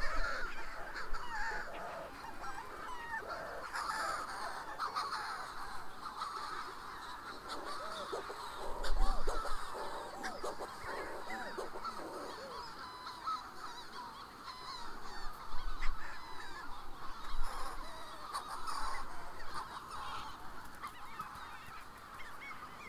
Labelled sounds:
Manx Shearwater (Puffinus puffinus)